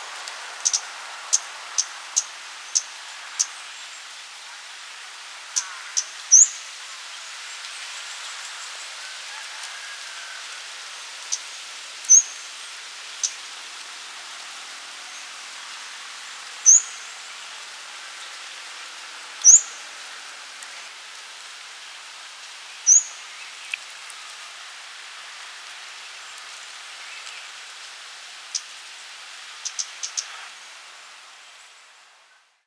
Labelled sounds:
Scarlet-backed Flowerpecker (Dicaeum cruentatum)
- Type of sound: call